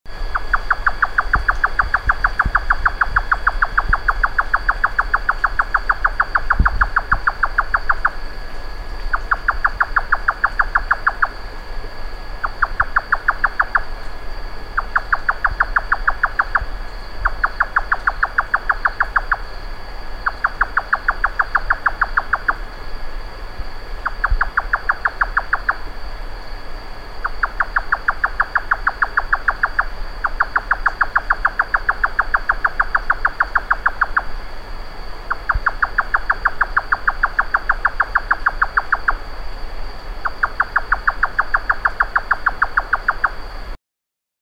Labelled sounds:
Grey Nightjar (Caprimulgus jotaka)
- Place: Paro, Bhutan
- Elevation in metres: 2400
- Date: 2010-01-05